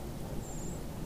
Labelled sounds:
Short-toed Treecreeper (Certhia brachydactyla)
- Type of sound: call
- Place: Tønder, Tønder Municipality, Region of Southern Denmark, Denmark
- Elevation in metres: 0
- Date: 2022-08-06 05:11